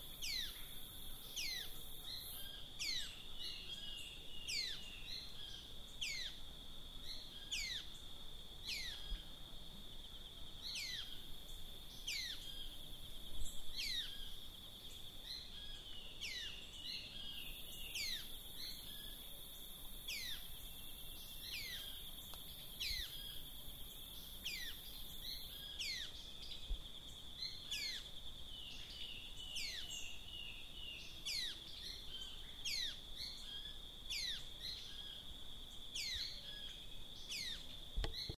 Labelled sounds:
Stripe-breasted Spinetail (Synallaxis cinnamomea)